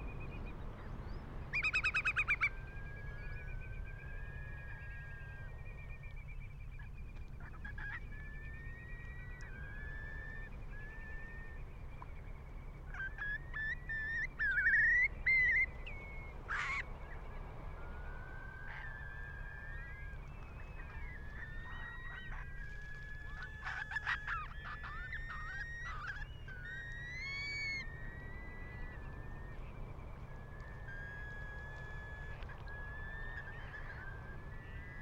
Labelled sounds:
Eurasian Whimbrel (Numenius phaeopus)
- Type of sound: call